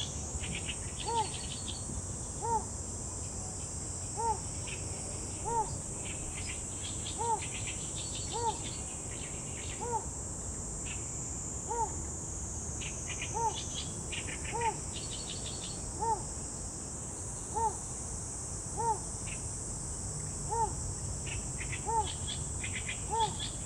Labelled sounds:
Yellow Bittern (Ixobrychus sinensis)
- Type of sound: song